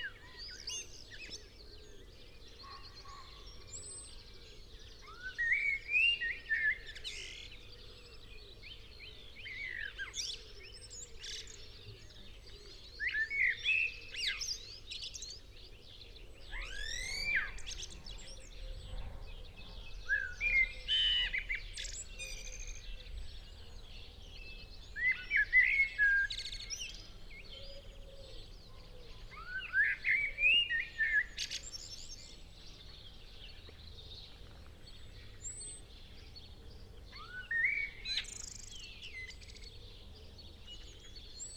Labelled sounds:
Common Blackbird (Turdus merula)
- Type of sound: song